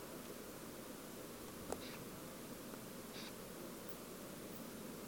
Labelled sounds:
Common Snipe (Gallinago gallinago)
- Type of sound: nocturnal flight call
- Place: Great Britain (near Dunblane), Stirling, Scotland, United Kingdom
- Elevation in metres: 70
- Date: 2020-08-23 01:25